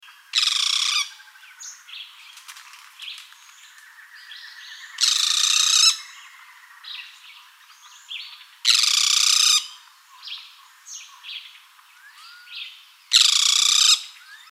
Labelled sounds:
Boat-billed Flycatcher (Megarynchus pitangua)
- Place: Santa Rosa National Park, Costa Rica
- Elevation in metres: 300